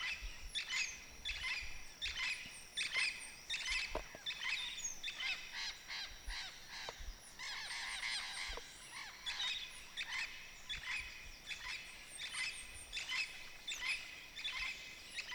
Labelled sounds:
Orange-winged Amazon (Amazona amazonica)